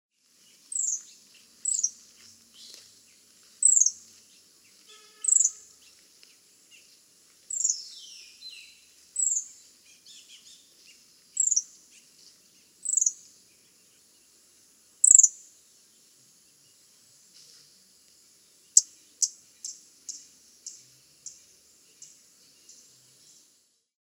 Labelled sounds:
Pale-billed Flowerpecker (Dicaeum erythrorhynchos)